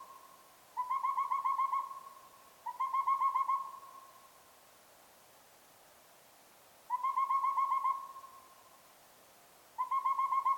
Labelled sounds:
Boreal Owl (Aegolius funereus)
- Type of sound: song